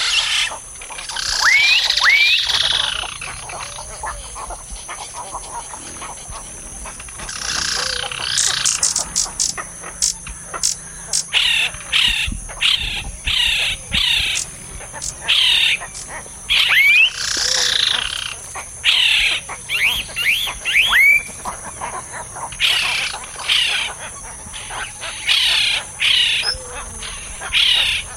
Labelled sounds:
Black-capped Donacobius (Donacobius atricapilla)
- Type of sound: song